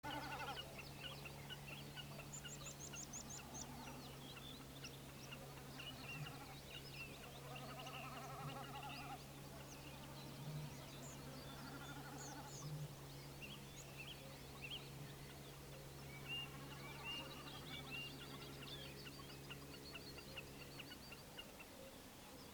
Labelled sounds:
Meadow Pipit (Anthus pratensis)
- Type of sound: flight call
- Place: Petropavlovo, Kilemarskiy Rayon, Respublika Mariy El, Russian Federation
- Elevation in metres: 80
- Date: 2019-05-05 06:30